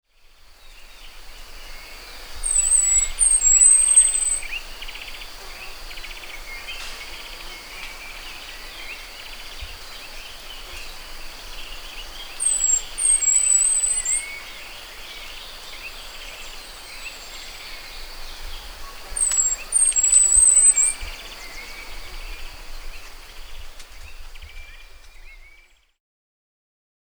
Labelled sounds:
Sierra Madre Ground Warbler (Robsonius thompsoni)
- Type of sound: song
- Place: Hamut, Baliuag, Sierra Madre Mountains, Luzon, Philippines
- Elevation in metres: 1200